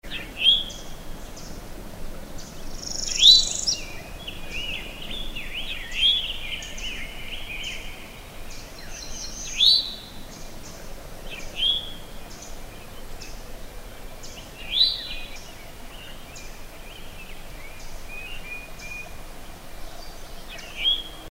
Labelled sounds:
Eastern Towhee (Pipilo erythrophthalmus)
- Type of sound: call
- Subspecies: erythrophthalmus
- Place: Cherohala Skyway, North River Rd, Cherokee National Forest, North Carolina, United States
- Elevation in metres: 1350
- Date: 2011-05-29